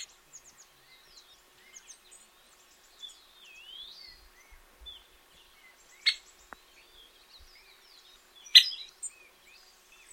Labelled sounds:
Crimson-breasted Woodpecker (Dryobates cathpharius)
- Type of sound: call